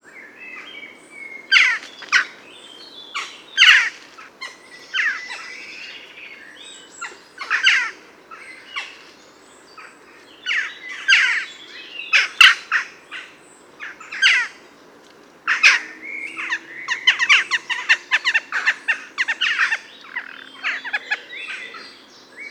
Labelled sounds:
Western Jackdaw (Coloeus monedula)
- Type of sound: call
- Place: St. Ives, NV Cambridge, Cambridgeshire, United Kingdom
- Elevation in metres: 10
- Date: 2013-07-11 06:14
- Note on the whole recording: Call from a flock